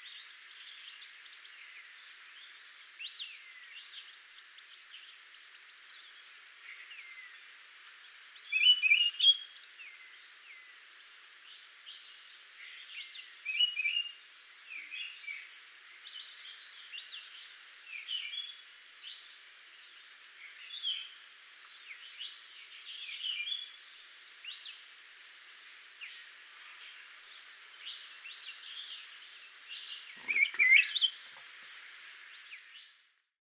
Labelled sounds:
Olive Thrush (Turdus olivaceus)
- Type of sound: song